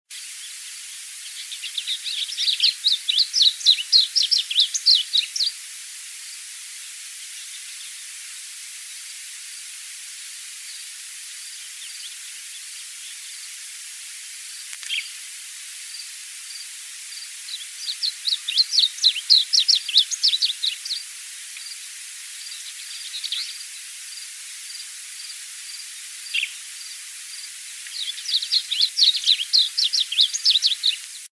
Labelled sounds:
Varied Bunting (Passerina versicolor)
- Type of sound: song
- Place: Guadalupe Canyon, Peloncillo Mountains, Cochise County, Arizona, United States
- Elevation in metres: 1300
- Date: 1988-08-05
- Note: Natural song from bird in canyon vegetation